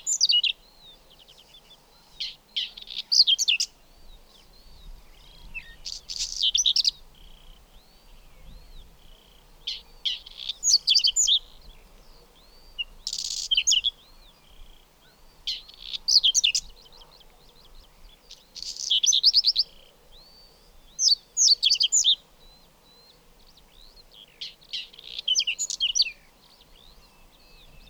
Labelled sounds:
Whinchat (Saxicola rubetra)
- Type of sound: song